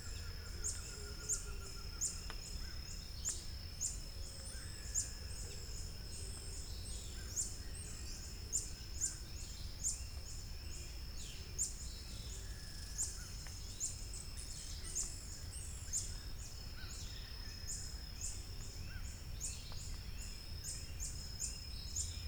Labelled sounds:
Blue-chested Hummingbird (Polyerata amabilis)
- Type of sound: song
- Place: Pipeline Road, Soberania NP, Panama
- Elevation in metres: 70
- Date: 2017-03-03 06:23